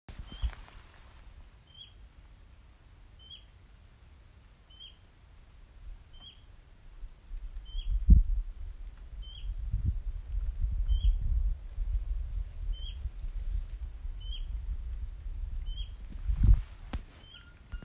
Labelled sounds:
Mistletoe Tyrannulet (Zimmerius parvus)
- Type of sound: call
- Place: Panama City, Panama, Panamá Province
- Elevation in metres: 950
- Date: 2021-11-24
- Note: Not modified